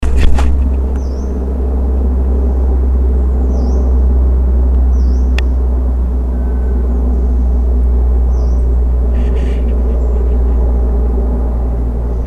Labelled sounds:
Yellow-browed Warbler (Phylloscopus inornatus)
- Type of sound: call
- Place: Bergen, Norway
- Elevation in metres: 90
- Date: 2013-10-18 13:00